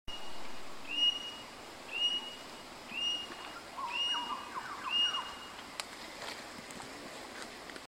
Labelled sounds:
Papuan King Parrot (Alisterus chloropterus)
- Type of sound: call
- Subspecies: chloropterus
- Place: Varirata National Park, National Capital District, Papua New Guinea
- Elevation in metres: 850
- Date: 2014-06-25 09:30
- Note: Calling in the rainforest along the Lookout Trail